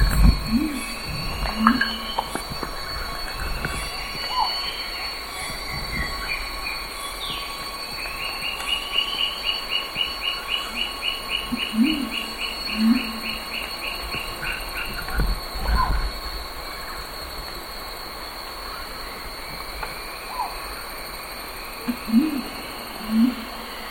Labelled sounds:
Mountain Imperial Pigeon (Ducula badia)
- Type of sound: song
- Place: Bakalalan, Sarawak, Borneo, Malaysia
- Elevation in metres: 1100
- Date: 2015-04-04 11:30